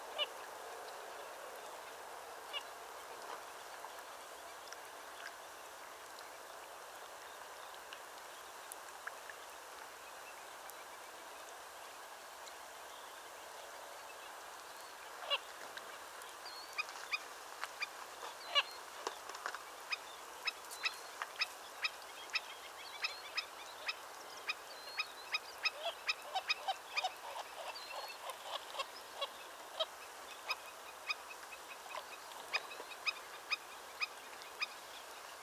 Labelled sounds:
Wilson's Phalarope (Phalaropus tricolor)
- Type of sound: call
- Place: Laguna de Texcoco, Texcoco Municipality, Estado de México, Mexico
- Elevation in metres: 2200
- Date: 2022-08-16 10:27